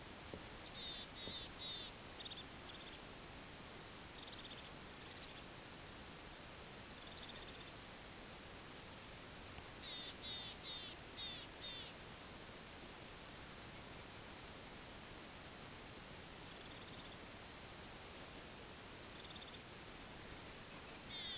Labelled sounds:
Willow Tit (Poecile montanus)
- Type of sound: call
- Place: Chapelle-des-Bois, Doubs, Bourgogne-Franche-Comté, France
- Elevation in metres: 1200
- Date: 2020-12-31 08:00